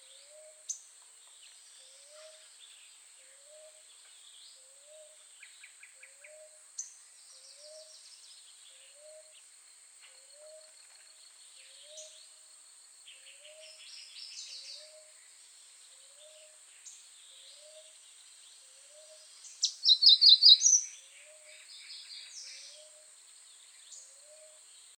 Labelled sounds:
American Yellow Warbler (Setophaga aestiva)
- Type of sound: song